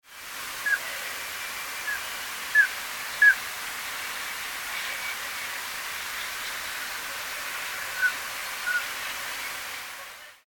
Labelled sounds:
Common Scoter (Melanitta nigra)
- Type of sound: flight call
- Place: Stockholm, Stockholm Municipality, Stockholms län, Sweden
- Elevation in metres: 50
- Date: 2022-04-20 22:00